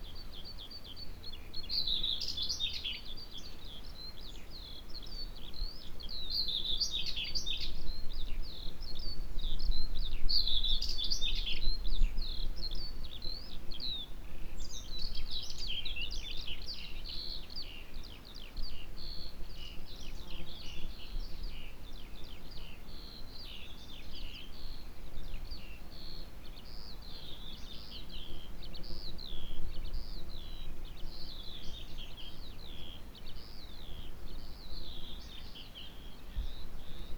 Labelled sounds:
Common Whitethroat (Curruca communis)
- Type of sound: song